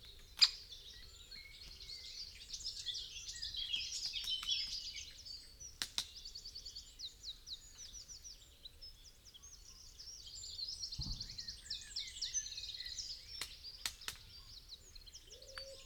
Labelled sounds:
Great Spotted Woodpecker (Dendrocopos major)